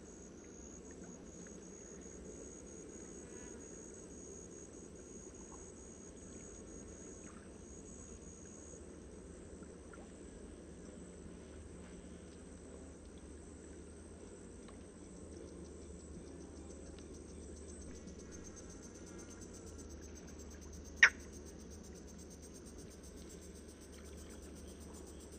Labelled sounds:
Green Heron (Butorides virescens)
- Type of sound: call